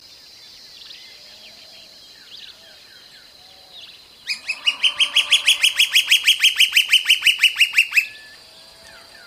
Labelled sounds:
Planalto Woodcreeper (Dendrocolaptes platyrostris)
- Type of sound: song
- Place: Alrededores de Paso Paiva, Uruguay
- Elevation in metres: 65
- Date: 2011-01-17 06:40